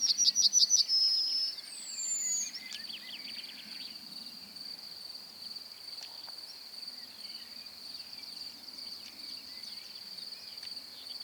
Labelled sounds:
Yellowhammer (Emberiza citrinella)
- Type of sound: song